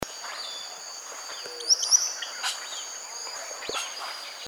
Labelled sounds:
Solitary Sandpiper (Tringa solitaria)
- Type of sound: call
- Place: 10 km S Pocone on Transpantaneira, Mato Grosso, Brazil
- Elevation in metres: 115
- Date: 2011-02-24 05:55
- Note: Alarm call in flight